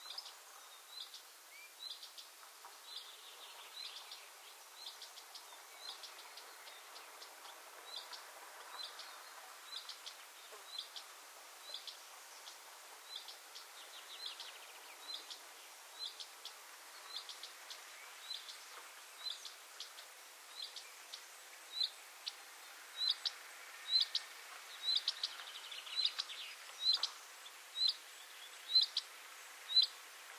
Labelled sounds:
Common Redstart (Phoenicurus phoenicurus)
- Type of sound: call